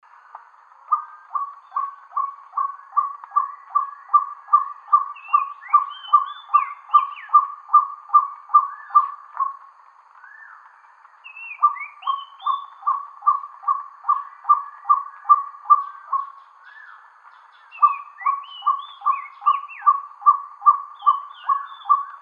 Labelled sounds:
White-breasted Waterhen (Amaurornis phoenicurus)
- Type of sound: call
- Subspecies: phoenicurus
- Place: Teupah Selatan, Kabupaten Simeulue, Aceh, Indonesia
- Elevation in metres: 60
- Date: 2019-08-31 07:05